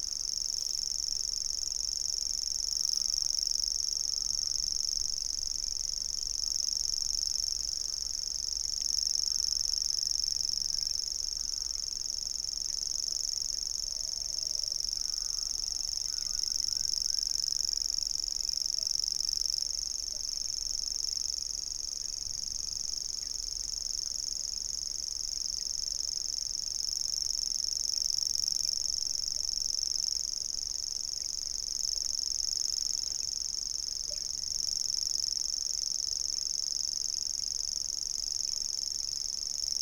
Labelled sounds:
Common Grasshopper Warbler (Locustella naevia)
- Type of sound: song